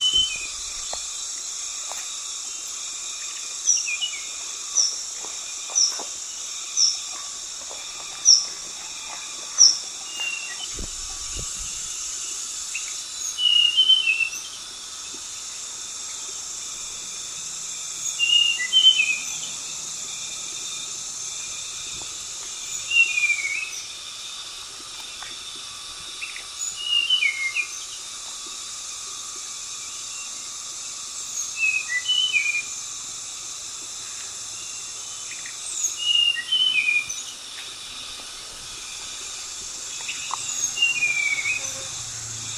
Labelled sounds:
Sulawesi Blue Flycatcher (Cyornis omissus)
- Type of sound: song
- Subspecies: omissus
- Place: Lore Lindu National Park, Sulawesi, Indonesia
- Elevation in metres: 1900
- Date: 2013-09-29 09:00